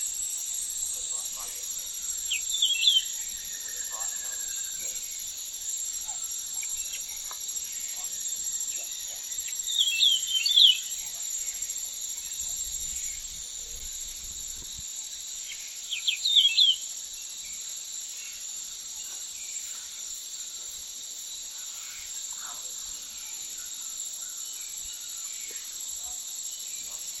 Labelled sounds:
Puff-backed Bulbul (Euptilotus eutilotus)
- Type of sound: song
- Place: Borneo Rainforest Lodge, Danum Valley, Sabah, Borneo, Malaysia
- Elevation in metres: 170
- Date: 2015-01-15 11:00
- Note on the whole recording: lots of insect noise